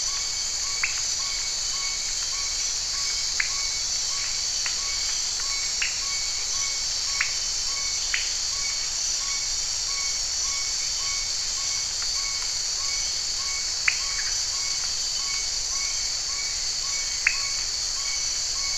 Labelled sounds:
Blackish Nightjar (Nyctipolus nigrescens)
- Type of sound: call
- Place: Carajás, Aguas Claras area, Pará, Brazil
- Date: 2005-01-20 17:45
- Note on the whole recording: ID certainty 100%. (Archiv. tape 357 side A track 6 seq. B)